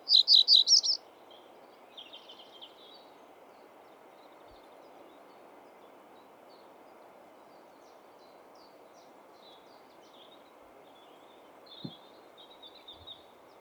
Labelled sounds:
Common Reed Bunting (Emberiza schoeniclus)
- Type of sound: song